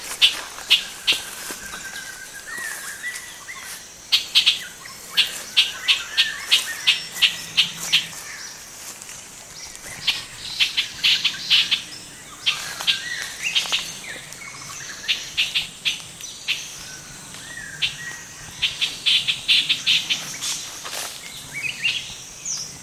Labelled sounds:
Puff-throated Bulbul (Alophoixus pallidus)
- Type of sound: call
- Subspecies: khmerensis
- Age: adult
- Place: Tmat Boey, Preah Vihear Province, Cambodia
- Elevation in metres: 70
- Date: 2016-03-25 09:00